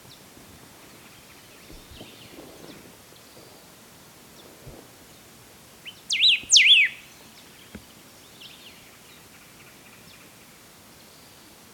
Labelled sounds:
Golden-billed Saltator (Saltator aurantiirostris)
- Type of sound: song